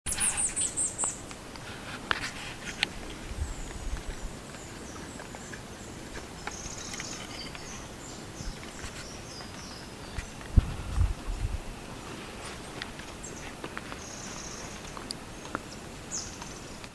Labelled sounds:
Tourmaline Sunangel (Heliangelus exortis)
- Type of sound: call
- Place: Reserva Natural Mesenia - Paramillo, Colombia
- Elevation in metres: 2100
- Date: 2012-02-16 08:36